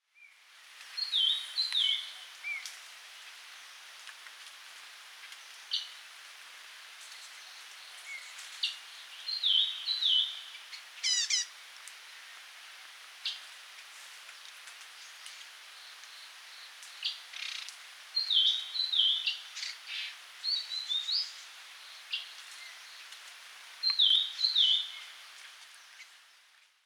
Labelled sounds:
Buff-breasted Babbler (Pellorneum tickelli)
- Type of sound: song
- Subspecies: fulvum
- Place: Konglor valley, Ban Gnang, Khammouane, Laos
- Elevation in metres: 200
- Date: 2022-12-28 06:45